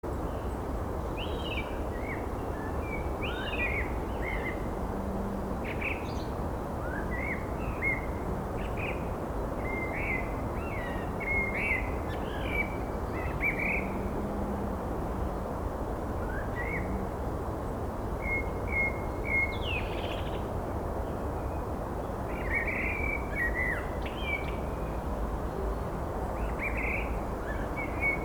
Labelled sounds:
Song Thrush (Turdus philomelos)
- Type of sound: song
- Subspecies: philomelos
- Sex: male
- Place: Cheboksary, gorod Cheboksary, Республика Чувашская - Чувашия, Russian Federation
- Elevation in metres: 190
- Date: 2015-04-16 10:30